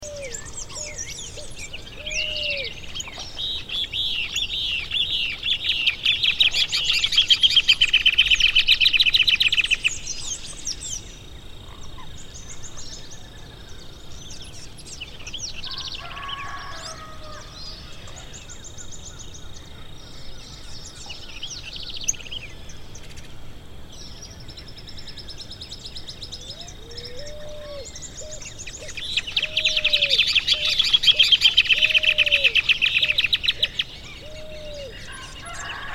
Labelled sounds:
Band-tailed Hornero (Furnarius figulus)
- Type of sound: chorus
- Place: Reserva Ecológica de Guapi Açu (REGUA), RJ, Brazil
- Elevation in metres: 30
- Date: 2014-09-24 05:49
- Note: Chorus calls from bird around main wetland pond